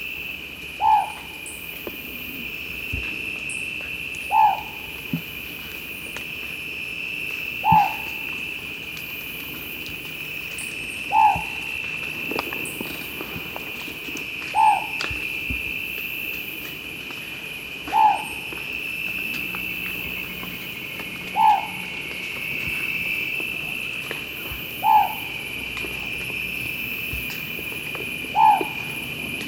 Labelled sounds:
Long-whiskered Owlet (Xenoglaux loweryi)
- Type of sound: call